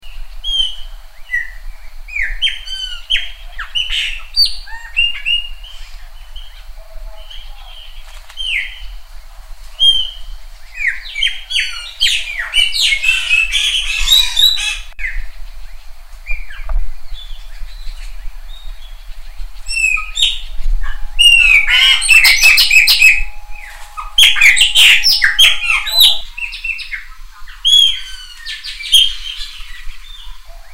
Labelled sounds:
Chopi Blackbird (Gnorimopsar chopi)
- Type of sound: call
- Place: Água Clara, Mato Grosso do Sul, Brazil
- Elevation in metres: 320
- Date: 2011-11-22 11:00
- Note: FNJV 29511 - Casa da Floresta